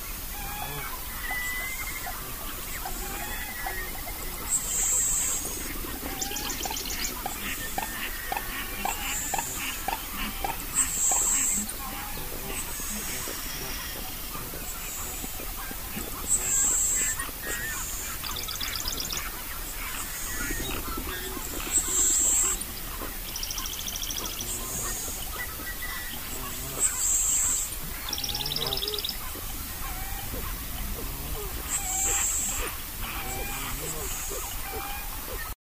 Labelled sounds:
American Coot (Fulica americana)
- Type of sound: call